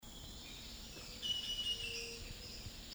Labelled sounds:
Cinnamon Woodpecker (Celeus loricatus)
- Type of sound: song
- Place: 17km NW Pedro Vicente Maldonado, Pichincha, Ecuador
- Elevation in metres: 370
- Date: 1997-07-17 08:00